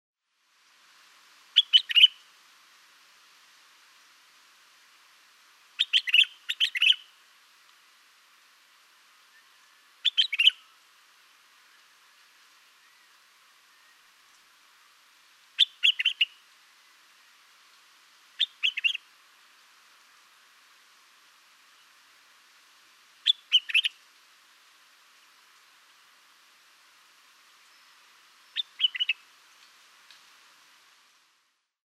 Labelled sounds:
Common Bulbul (Pycnonotus barbatus)
- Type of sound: song
- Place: Melka Ghebdu, Ethiopia
- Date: 2015-12-03 12:00